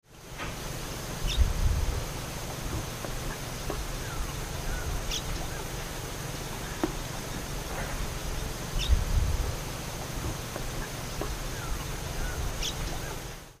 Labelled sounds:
Mangrove Swallow (Tachycineta albilinea)
- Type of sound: call
- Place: Lamanai Outpost Lodge, Belize
- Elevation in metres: 20
- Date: 2011-03-27
- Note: Looped calls of a bird at the docks